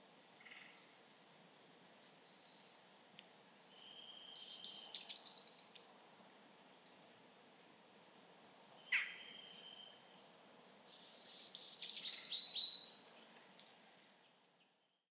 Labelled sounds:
Eurasian Blue Tit (Cyanistes caeruleus)
- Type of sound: song